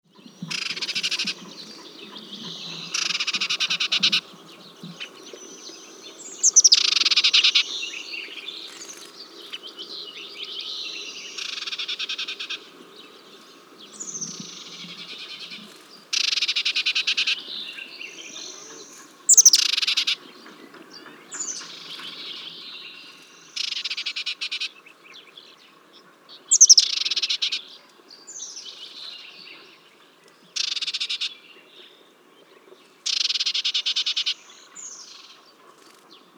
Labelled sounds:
Sombre Tit (Poecile lugubris)
- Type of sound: alarm call
- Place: Akçakent, Nizip, Gaziantep, Turkey
- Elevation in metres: 500
- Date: 2000-05-07